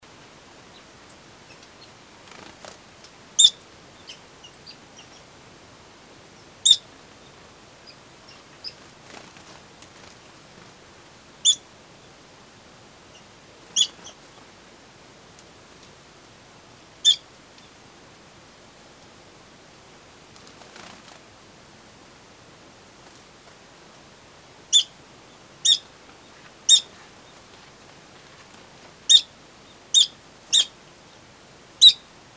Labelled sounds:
Orange-banded Flycatcher (Nephelomyias lintoni)
- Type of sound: call
- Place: Zamora-Chinchipe: camp on Ventanilla-Christopher Parson trail, Reserva Tapichalaca, Ecuador
- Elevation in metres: 2420
- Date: 2005-09-04 09:30
- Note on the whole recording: Contact or feeding calls of a group of 4-5 birds. Upper montane forest